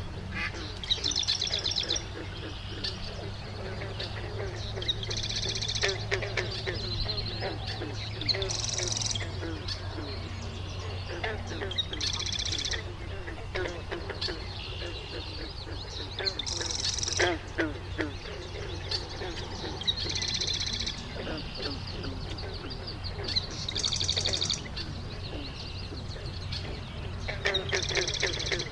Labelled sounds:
Marsh Wren (Cistothorus palustris)
- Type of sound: song